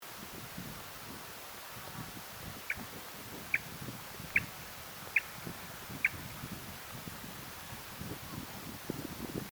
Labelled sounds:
Silvery Grebe (Podiceps occipitalis)
- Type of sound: call
- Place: Laguna LA5, Meseta Lago Buenos Aires, Santa Cruz, Argentina
- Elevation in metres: 1400
- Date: 2018-01-11 12:00
- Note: Typical calls from an individual about 100ft away